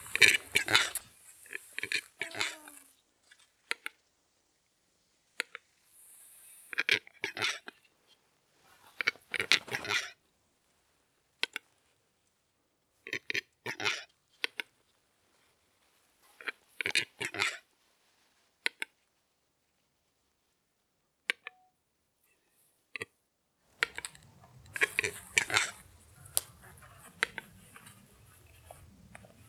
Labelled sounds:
Western Capercaillie (Tetrao urogallus)
- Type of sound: song
- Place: Bellefontaine, Jura, Bourgogne-Franche-Comté, France
- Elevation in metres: 1200
- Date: 2020-12-27 10:00